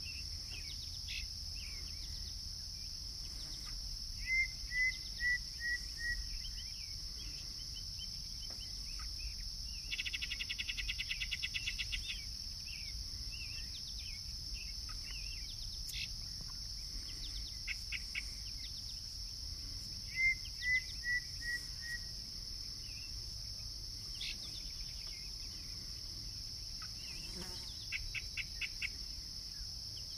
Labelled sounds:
Yellow-breasted Chat (Icteria virens)